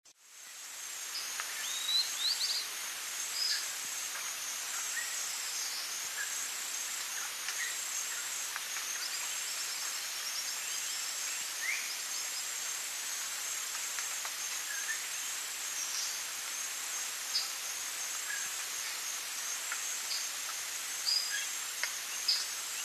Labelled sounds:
Long-tailed Tyrant (Colonia colonus)
- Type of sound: song
- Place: La Fonseca, Nicaragua
- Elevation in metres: 0